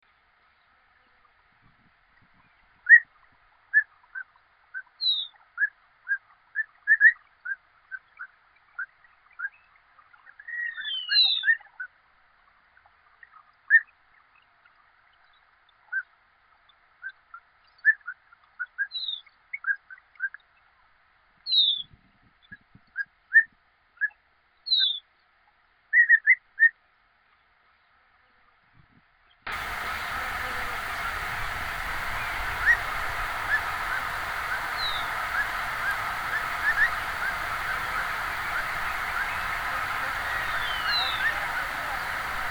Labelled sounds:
Black-crowned Monjita (Neoxolmis coronatus)
- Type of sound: call
- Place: Saladillo, Buenos Aires Province, Argentina
- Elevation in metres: 50
- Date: 2015-04-17 17:30
- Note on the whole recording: First part filtered, the second part is the original cut